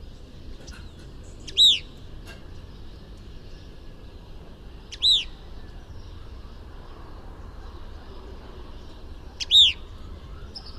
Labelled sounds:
Cassin's Kingbird (Tyrannus vociferans)
- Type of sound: call